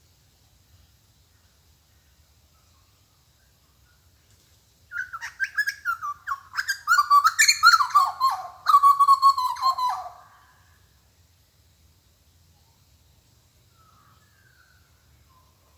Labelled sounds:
Grey Butcherbird (Cracticus torquatus)
- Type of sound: duet, song
- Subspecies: torquatus
- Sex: female, male
- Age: adult
- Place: Chermside Hills Reserve (near Chermside West), Brisbane City, Queensland, Australia
- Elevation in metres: 40
- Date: 2020-08-02 09:49
- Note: territorial duet